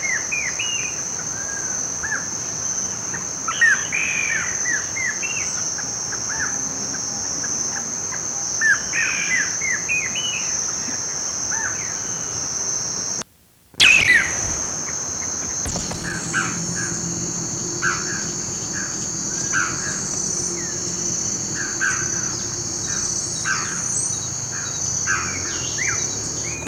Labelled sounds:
Riparian Antbird (Cercomacroides fuscicauda)